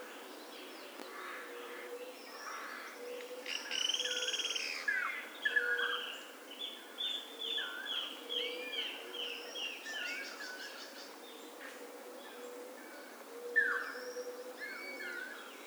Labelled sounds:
Lance-tailed Manakin (Chiroxiphia lanceolata)
- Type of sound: song